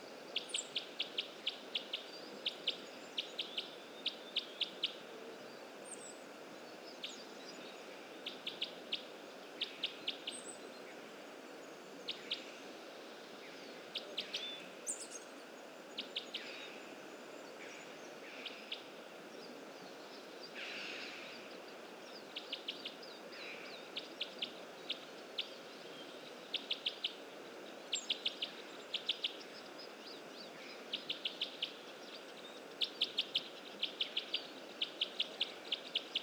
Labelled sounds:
Red Crossbill (Loxia curvirostra)
- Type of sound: call, flight call
- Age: adult
- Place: Burgo de Osma (near Comunidad de Herrera de Soria), Soria, Castilla y León, Spain
- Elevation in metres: 1000
- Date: 2024-03-15 19:00
- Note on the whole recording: Birds perched high in the branches of a pine. Habitat: pinus forest next to river